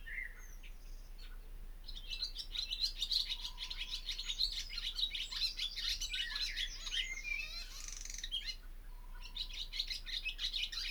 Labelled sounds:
Barn Swallow (Hirundo rustica)
- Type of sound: song